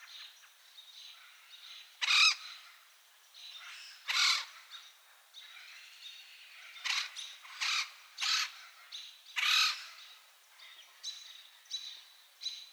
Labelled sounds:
Acorn Woodpecker (Melanerpes formicivorus)
- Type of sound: alarm call